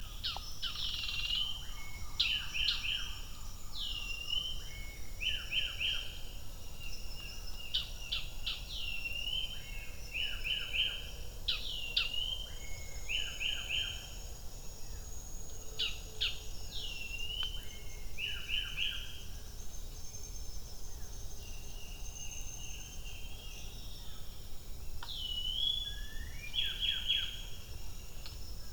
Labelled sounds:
Coraya Wren (Pheugopedius coraya)
- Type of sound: call, song
- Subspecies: coraya
- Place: Iracema falls, Presidente Figueiredo, Amazonas, Brazil
- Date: 2006-07-17 07:30
- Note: ID certainty 100%. (Archiv. tape 391 side A track 23 seq. A)